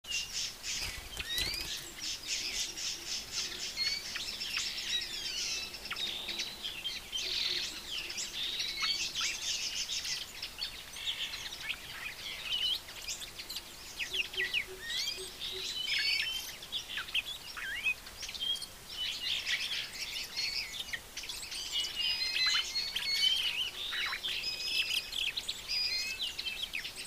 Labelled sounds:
Song Thrush (Turdus philomelos)
- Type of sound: subsong
- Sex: male
- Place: arroyo algarbe, hinojos, huelva, andalucía, Spain
- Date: 2016-01-26
- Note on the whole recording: Grabado en la orilla de un arroyo jalonado de zarzas y algunos álamos que actúa como linde entre un trigal y un olivar